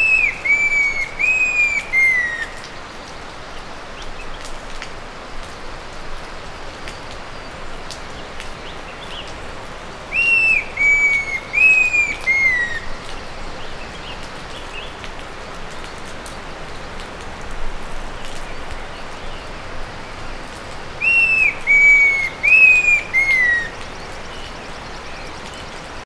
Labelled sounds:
Chinese Babax (Pterorhinus lanceolatus)
- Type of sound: song